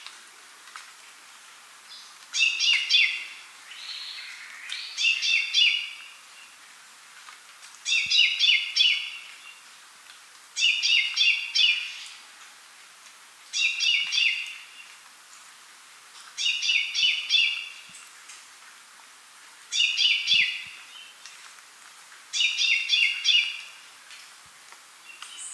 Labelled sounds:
Common Chaffinch (Fringilla coelebs)
- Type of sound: call